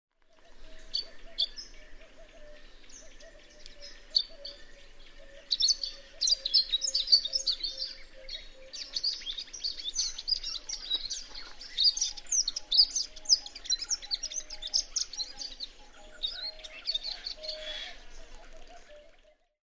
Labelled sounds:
African Blue Flycatcher (Elminia longicauda)
- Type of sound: song
- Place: Mole National Park, Ghana
- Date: 2022-03-17 08:00